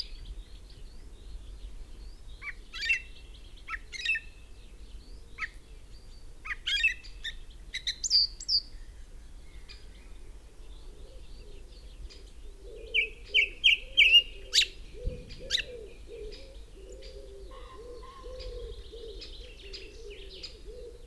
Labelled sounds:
Song Thrush (Turdus philomelos)
- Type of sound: song